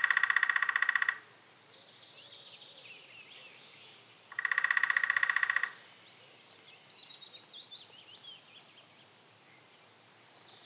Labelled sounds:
Lesser Spotted Woodpecker (Dryobates minor)
- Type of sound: drumming